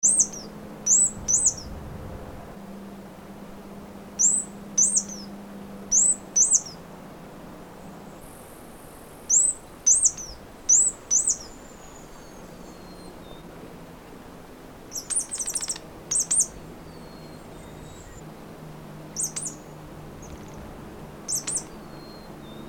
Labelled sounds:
Tawny-rumped Tyrannulet (Phyllomyias uropygialis)
- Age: adult
- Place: Papallacta, Quijos, Napo, Ecuador
- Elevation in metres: 3400
- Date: 2011-05-09 16:30